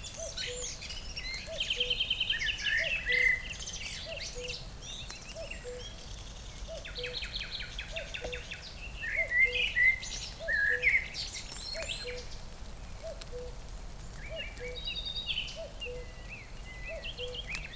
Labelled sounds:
Common Blackbird (Turdus merula)